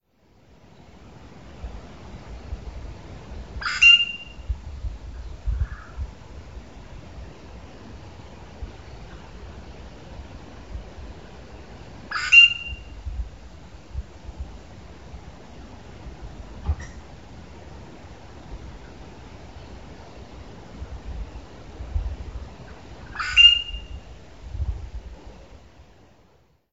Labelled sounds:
Bornean Treepie (Dendrocitta cinerascens)
- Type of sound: call
- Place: Gunung Trus Madi, Sabah, Malaysia
- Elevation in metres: 2050
- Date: 2016-07-10 00:27
- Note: Mobile phone recording. Caveat: Some compression likely from voice recording software on phone